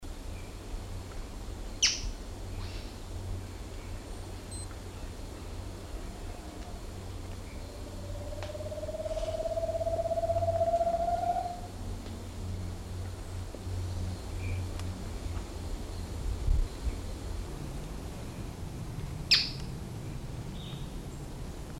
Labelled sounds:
Ash-colored Tapaculo (Myornis senilis)
- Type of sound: alarm call
- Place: Finca Yerbabuenal (sobre Toche), canon del rio Toche, Tolima, Ecuador
- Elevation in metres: 2400
- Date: 1998-06-22 16:05